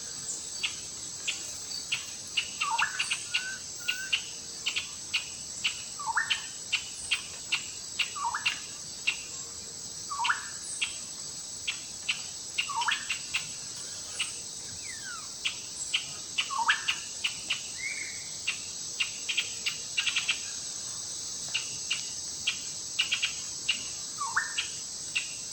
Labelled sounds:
Fasciated Antshrike (Cymbilaimus lineatus)